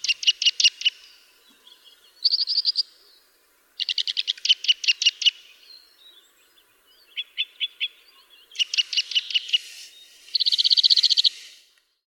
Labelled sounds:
Two-barred Crossbill (Loxia leucoptera)
- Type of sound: song